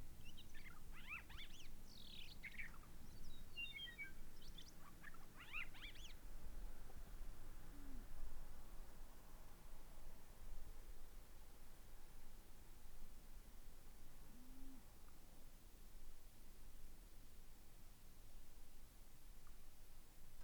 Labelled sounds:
Western Meadowlark (Sturnella neglecta)